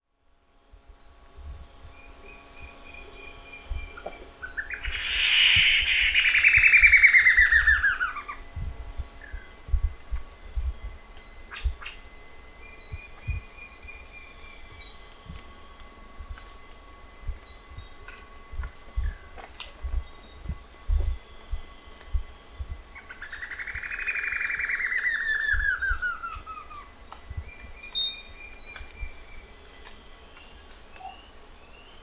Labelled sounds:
Amazonian Barred Woodcreeper (Dendrocolaptes certhia)
- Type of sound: call, song
- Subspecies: medius
- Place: Reserva Biologica do Gurupi, Brazil
- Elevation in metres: 190
- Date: 2017-12-09 08:30